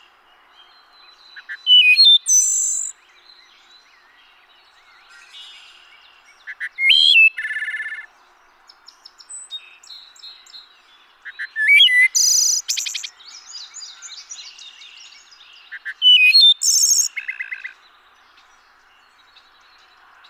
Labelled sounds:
Wood Thrush (Hylocichla mustelina)
- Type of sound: song